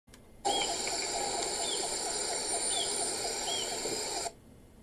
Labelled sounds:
Pygmy White-eye (Heleia squamifrons)
- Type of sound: call
- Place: Rafflesia Information Centre, Crocker Range, Sabah, Borneo, Malaysia
- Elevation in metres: 1200
- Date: 2009-06-28 08:43
- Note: little bird, 4 little call notes